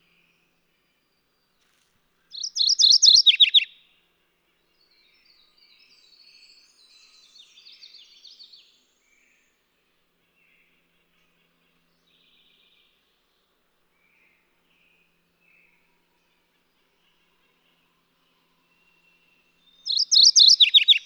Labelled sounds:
Mourning Warbler (Geothlypis philadelphia)
- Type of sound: song